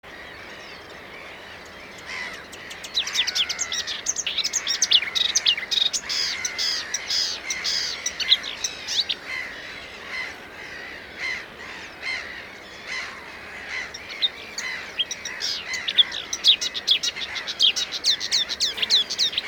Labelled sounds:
Marsh Warbler (Acrocephalus palustris)
- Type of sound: song
- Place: Novocheboksarsk, gorod Novocheboksarsk, Chuvash Republic, Russian Federation
- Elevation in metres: 60
- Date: 2016-05-28 07:30